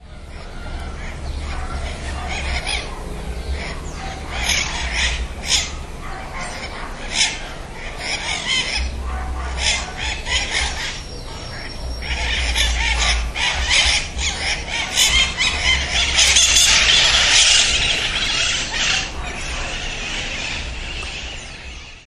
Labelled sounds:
White-eyed Parakeet (Psittacara leucophthalmus)
- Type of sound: song
- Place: Tacuarembo, Uruguay
- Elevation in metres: 130
- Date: 2019-11-13 11:00